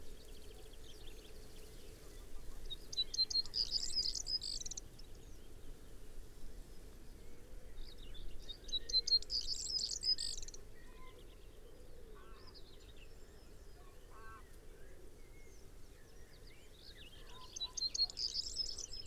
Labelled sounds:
Corn Bunting (Emberiza calandra)
- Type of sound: song
- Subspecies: calandra
- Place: Ryedale District (near West Lutton), North Yorkshire, England, United Kingdom
- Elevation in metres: 90
- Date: 2022-05-21 06:59